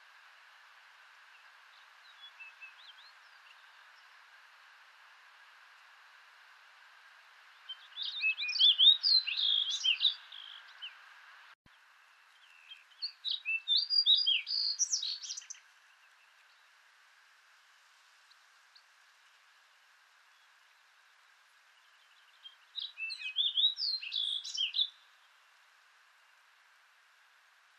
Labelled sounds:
Slate-colored Fox Sparrow (Passerella schistacea)